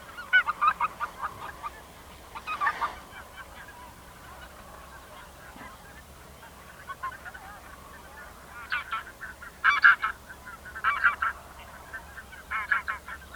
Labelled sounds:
Greater White-fronted Goose (Anser albifrons)
- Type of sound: call